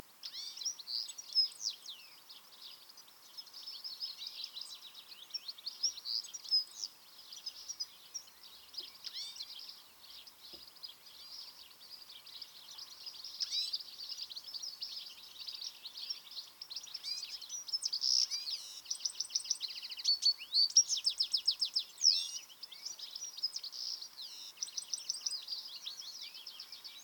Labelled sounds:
European Goldfinch (Carduelis carduelis)
- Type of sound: song
- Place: Saint-Pierre, Jura, Bourgogne-Franche-Comté, France
- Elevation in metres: 850
- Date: 2021-04-23 07:00